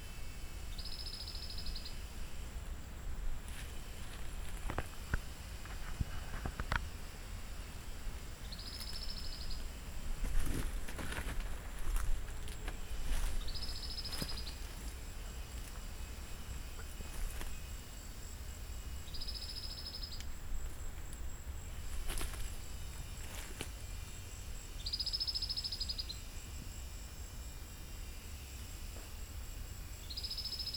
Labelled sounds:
Blue-crowned Manakin (Lepidothrix coronata)
- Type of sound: song